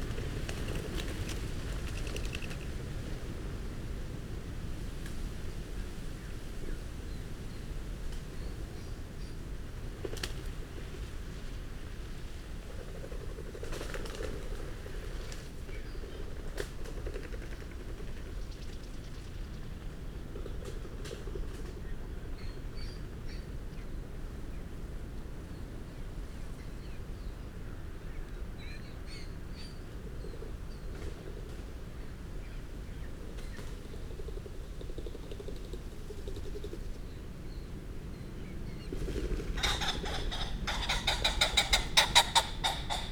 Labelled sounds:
Common Pheasant (Phasianus colchicus)
- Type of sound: call